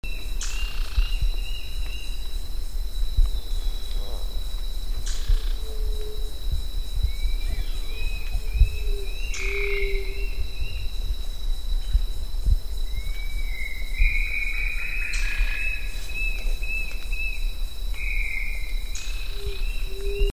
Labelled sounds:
Rufous-capped Spinetail (Synallaxis ruficapilla)
- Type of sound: alarm churr
- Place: PROCOSARA, PN San Rafael, Paraguay
- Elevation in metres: 300
- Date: 2007-03-18